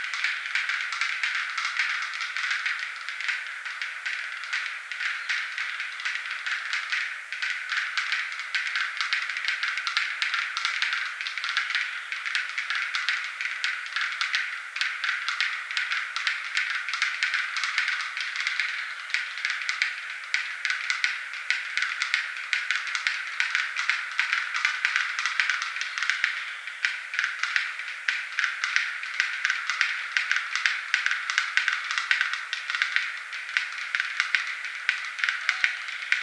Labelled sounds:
Black-billed Capercaillie (Tetrao urogalloides)